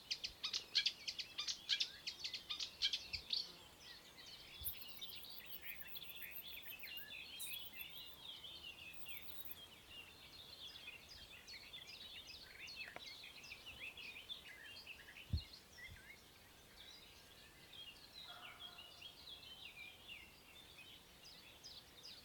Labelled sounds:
Marsh Warbler (Acrocephalus palustris)
- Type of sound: song